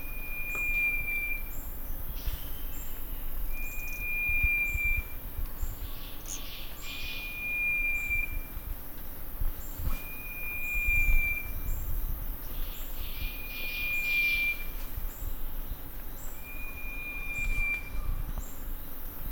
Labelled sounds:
Winifred's Warbler (Scepomycter winifredae)
- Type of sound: song
- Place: Uluguru Mts., Tanzania
- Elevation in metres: 1600
- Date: 2015-11-09 14:00